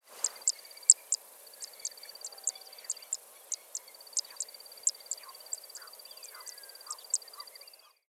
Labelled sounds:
Zitting Cisticola (Cisticola juncidis)
- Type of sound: song
- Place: Karumba, Carpentaria Shire, Queensland, Australia
- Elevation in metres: 0
- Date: 2022-02-03 08:30